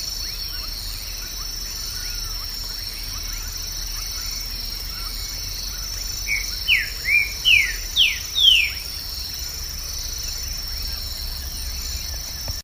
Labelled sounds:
Green-winged Saltator (Saltator similis)
- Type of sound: song